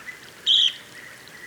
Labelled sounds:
Dunlin (Calidris alpina)
- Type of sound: flight call
- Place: Dragey-Ronthon, Manche, Normandy, France
- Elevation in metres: 10
- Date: 2019-08-24 22:00